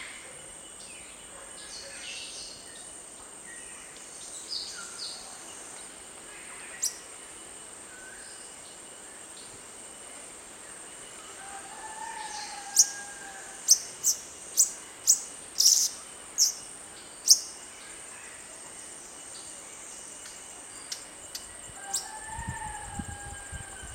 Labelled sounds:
Principe Weaver (Ploceus princeps)
- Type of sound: call